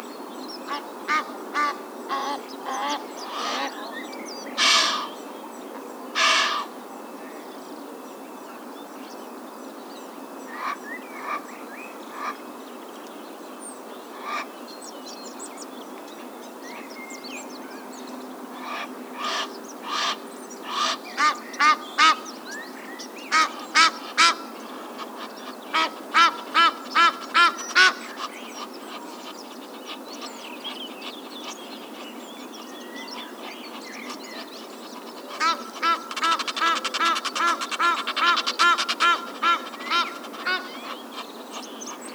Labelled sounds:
Egyptian Goose (Alopochen aegyptiaca)
- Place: Eijsden, Eijsden-Margraten, Limburg, Netherlands
- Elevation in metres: 50
- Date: 2023-04-19 09:30